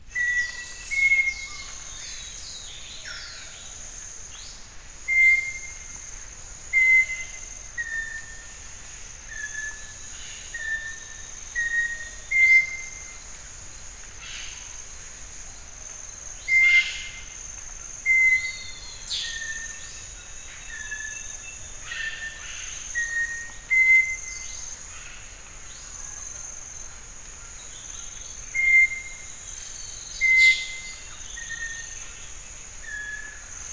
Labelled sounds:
Southern Nightingale-Wren (Microcerculus marginatus)
- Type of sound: song
- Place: Rio Cristalino Jungle Lodge, Mato Grosso, Brazil
- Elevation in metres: 200
- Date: 2005-07-24 08:30
- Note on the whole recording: ID certainty 100%. (Archiv. tape 374 side A track 40 seq. A)